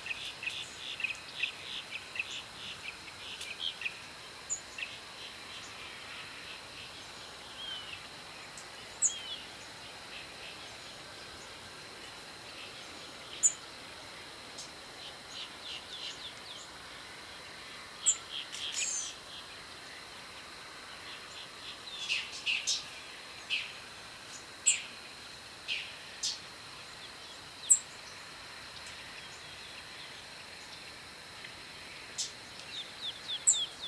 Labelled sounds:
Western Spindalis (Spindalis zena)